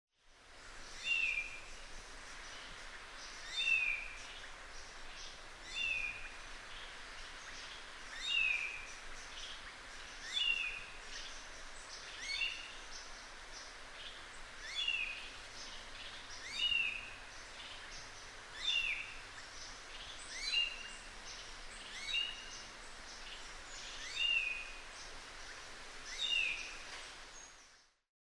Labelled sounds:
White-throated Thrush (Turdus assimilis)
- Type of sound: call
- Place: RNP Los Tarrales, Suchitepéquez, Guatemala
- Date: 2024-02-10 16:00